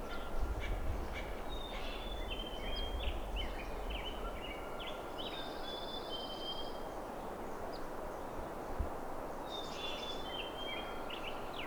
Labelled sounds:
Red-breasted Sapsucker (Sphyrapicus ruber)